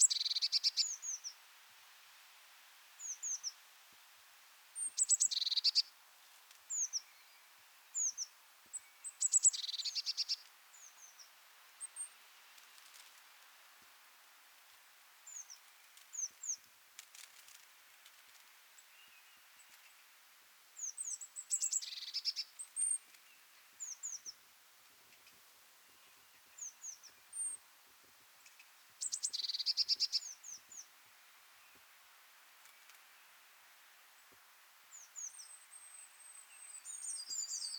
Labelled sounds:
Eurasian Blue Tit (Cyanistes caeruleus)